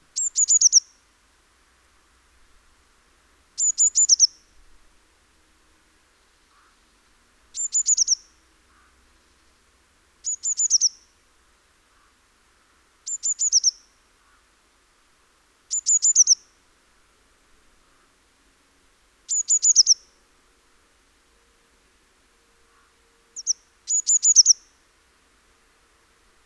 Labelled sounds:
Eurasian Blue Tit (Cyanistes caeruleus)
- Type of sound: song